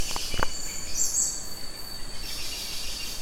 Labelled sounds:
Philippine Hanging Parrot (Loriculus philippensis)
- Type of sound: call
- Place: Trail to Sibaliw Camp Panay, Philippines
- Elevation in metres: 400
- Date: 2018-04-17 07:30